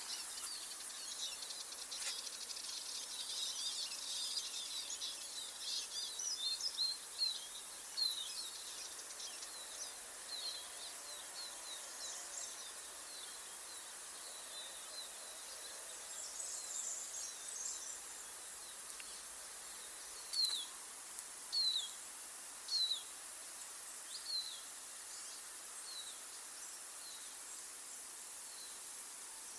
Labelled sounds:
Eurasian Siskin (Spinus spinus)
- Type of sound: flight call
- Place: Estuário do Âncora, Caminha, Viana do Castelo, Portugal
- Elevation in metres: 0
- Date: 2021-11-13 12:33